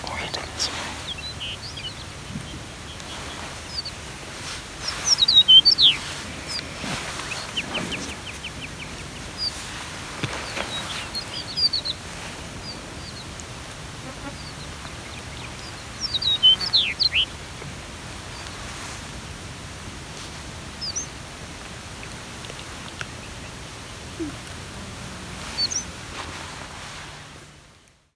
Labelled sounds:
Chestnut-collared Longspur (Calcarius ornatus)